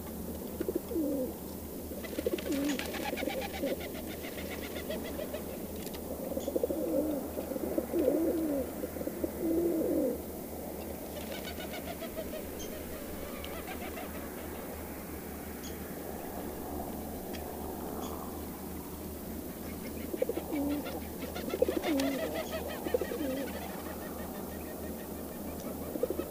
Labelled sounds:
Rock Dove (Columba livia)